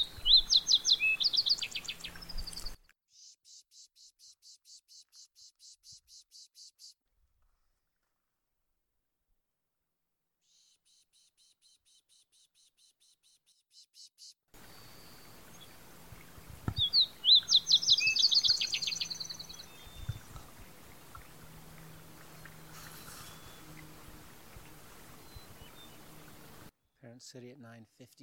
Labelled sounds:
Sooty Fox Sparrow (Passerella unalaschcensis)
- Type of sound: song